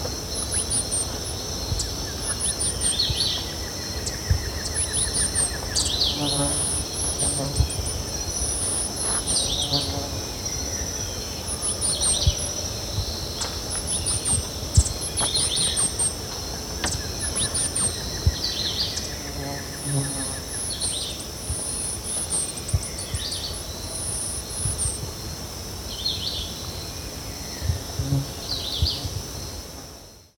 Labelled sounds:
Ecuadorian Piedtail (Phlogophilus hemileucurus)
- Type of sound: call